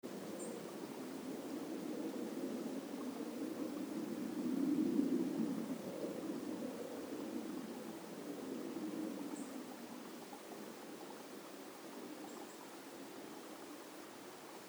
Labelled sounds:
European Robin (Erithacus rubecula)
- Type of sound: call
- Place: Bobingen / Schwettinger -in Bayern, Germany
- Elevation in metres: 516
- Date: 2018-11-09